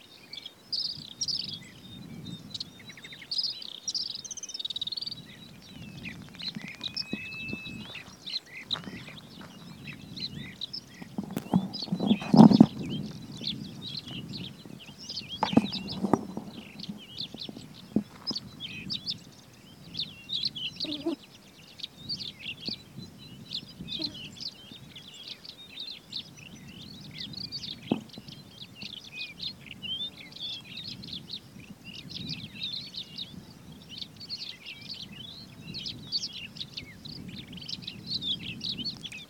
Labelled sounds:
Melodious Lark (Mirafra cheniana)
- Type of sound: song
- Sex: male
- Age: adult
- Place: Grassland site 2, Soetdoring nr, Soutpan, South Africa
- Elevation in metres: 1300
- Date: 2022-12-19 10:00
- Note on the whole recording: calling while in flight display